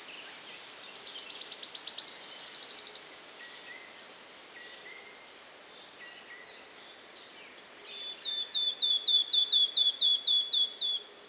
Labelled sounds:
Wood Warbler (Phylloscopus sibilatrix)
- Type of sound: song